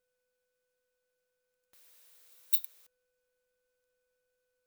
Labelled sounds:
Long-tailed Speckled Bush-cricket (Leptophyes laticauda)
- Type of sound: calling song
- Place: Calabria, above Trecchina, 17VI2010, loc2, Italy
- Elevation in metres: 425
- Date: 2010-07-04 01:31